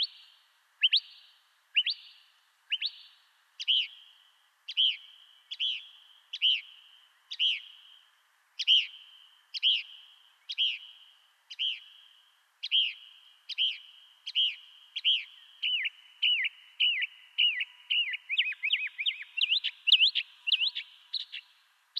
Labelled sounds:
Northern Mockingbird (Mimus polyglottos)
- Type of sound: song